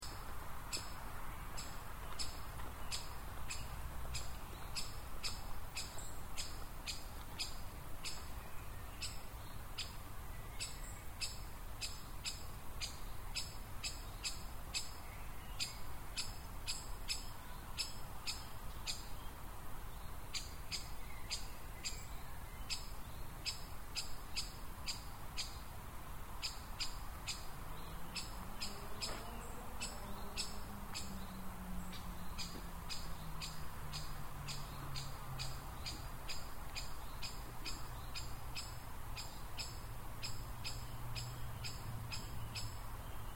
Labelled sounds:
Great Spotted Woodpecker (Dendrocopos major)
- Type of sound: call
- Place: Drievliet, Rijswijk, ZH, Netherlands
- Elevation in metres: -3
- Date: 2009-07-14 21:30